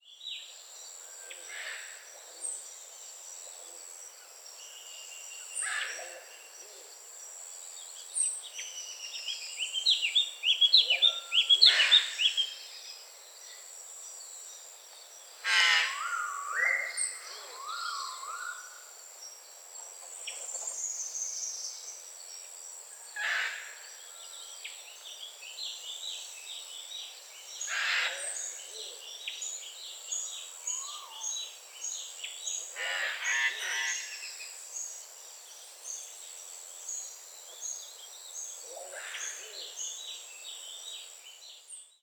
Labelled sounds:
Eclectus Parrot (Eclectus roratus)
- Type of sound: call
- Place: Iron Range NP, Queensland, Australia
- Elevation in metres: 40
- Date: 2013-07-23 06:30